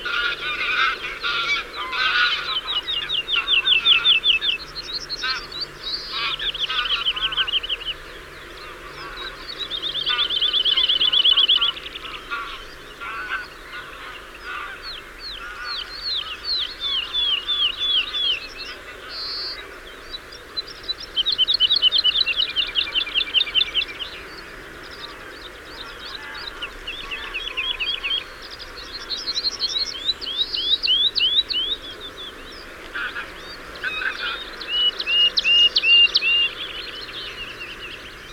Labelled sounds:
Woodlark (Lullula arborea)
- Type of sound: song